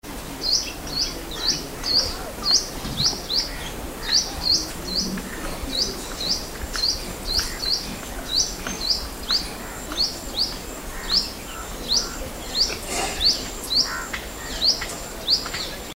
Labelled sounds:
Purple Sunbird (Cinnyris asiaticus)
- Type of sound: call
- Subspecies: asiaticus
- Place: Tiger Camp Lodge, Pampapuri, Uttarakhand, India
- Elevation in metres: 600
- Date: 2011-03-05